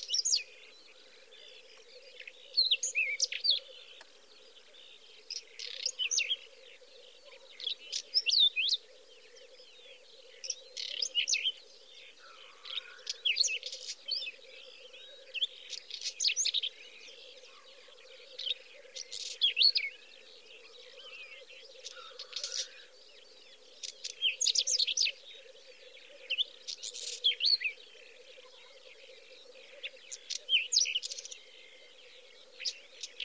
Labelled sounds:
Whinchat (Saxicola rubetra)
- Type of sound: song